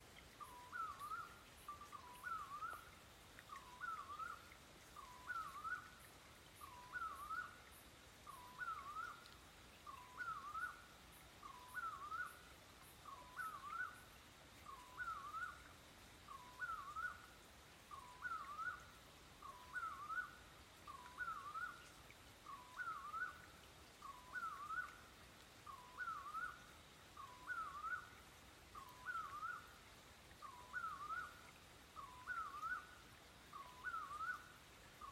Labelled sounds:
Silky-tailed Nightjar (Antrostomus sericocaudatus)
- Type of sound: song
- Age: adult
- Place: Rio dos Cedros, Santa Catarina, Brazil
- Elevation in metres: 700
- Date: 2023-07-29 18:30